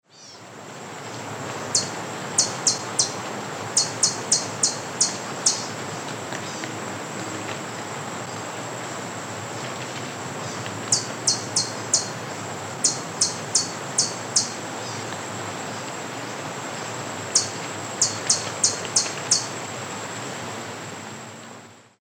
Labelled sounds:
Blue-chested Hummingbird (Polyerata amabilis)
- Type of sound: feeding territory (?) song
- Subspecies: amabilis
- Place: Esmeraldas: N of Quinindé, Río Quinindé, Ecuador
- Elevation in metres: 100